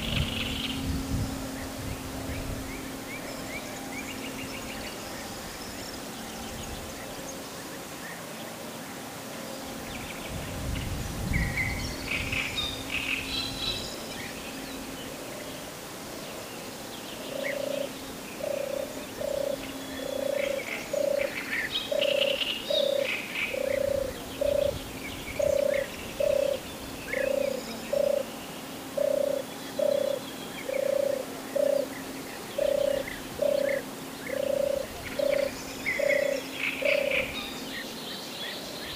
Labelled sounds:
European Turtle Dove (Streptopelia turtur)
- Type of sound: song